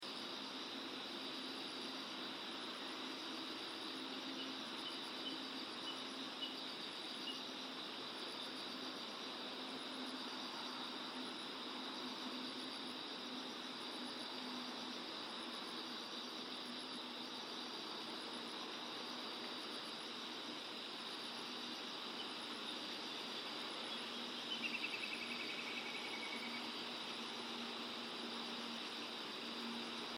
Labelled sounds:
Little Grebe (Tachybaptus ruficollis)
- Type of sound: flight call, nocturnal flight call
- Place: Olympic Forest Park, Beijing, China
- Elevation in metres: 40
- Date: 2022-08-06 04:00